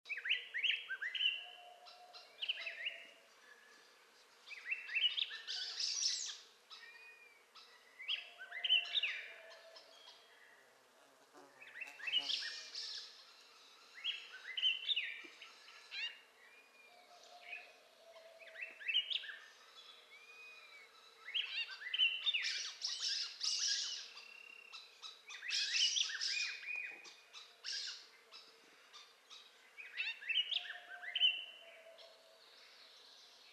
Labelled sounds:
Yellow Grosbeak (Pheucticus chrysopeplus)
- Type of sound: song
- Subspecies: dilutus
- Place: Minas Nuevas, Álamos, Sonora, Mexico
- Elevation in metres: 400
- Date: 2018-05-15 06:25